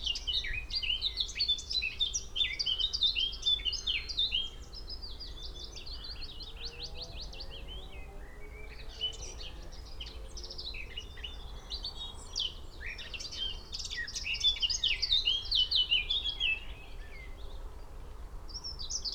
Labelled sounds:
Eurasian Blackcap (Sylvia atricapilla)
- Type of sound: song